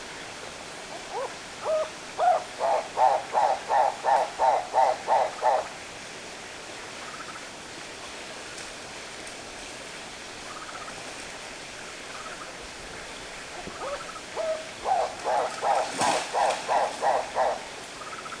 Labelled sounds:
Livingstone's Turaco (Tauraco livingstonii)
- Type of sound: song
- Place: Chita Forest, southern Udzungwa Scarp (btw Funo and Suni camps), Tanzania
- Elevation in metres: 1440
- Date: 2019-07-09 10:09